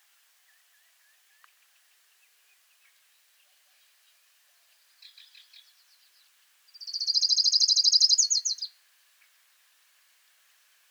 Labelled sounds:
Lucy's Warbler (Leiothlypis luciae)
- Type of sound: song